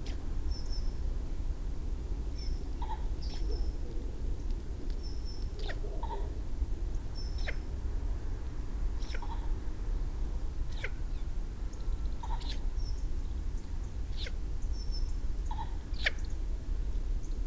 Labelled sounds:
Common Pheasant (Phasianus colchicus)
- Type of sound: call